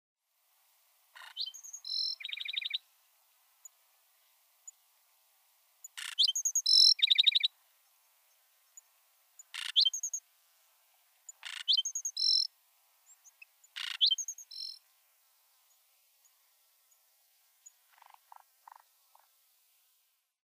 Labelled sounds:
Black-throated Sparrow (Amphispiza bilineata)
- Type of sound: call, song
- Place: Palm Canyon, Borrego Springs, San Diego County, California, United States
- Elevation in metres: 400
- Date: 2013-04-19 08:20